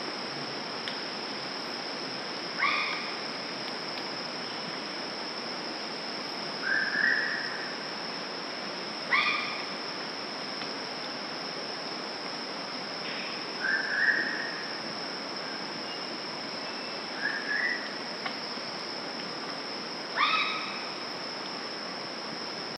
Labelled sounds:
Grey Crow (Corvus tristis)